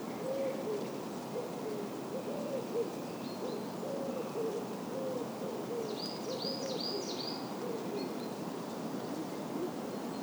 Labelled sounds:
Coal Tit (Periparus ater)